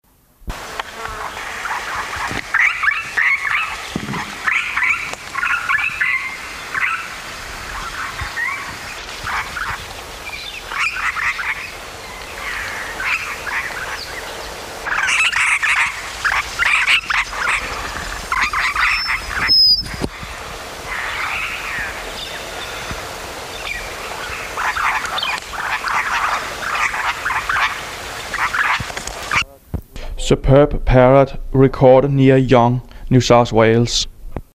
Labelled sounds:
Regent Parrot (Polytelis anthopeplus)
- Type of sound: call, song
- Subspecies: monarchoides
- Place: Hattah-Kulkyne NP, Australia
- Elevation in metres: 60
- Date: 1989-07-20 09:30